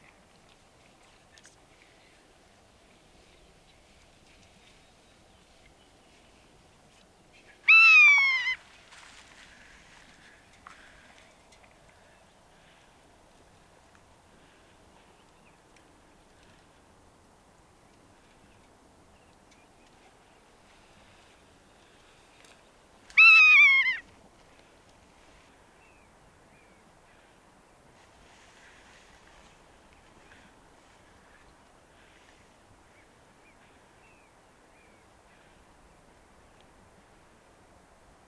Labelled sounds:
Rough-legged Buzzard (Buteo lagopus)
- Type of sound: call